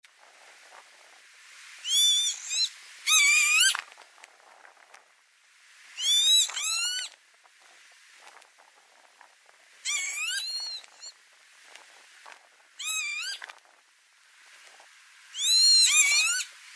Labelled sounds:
Northern Lapwing (Vanellus vanellus)
- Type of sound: call
- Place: Noordwijkerhout, Noordwijkerhout, Zuid-Holland, Netherlands
- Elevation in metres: 0
- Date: 2018-05-27 15:00
- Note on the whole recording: Two birds calling each other, one down, the other flying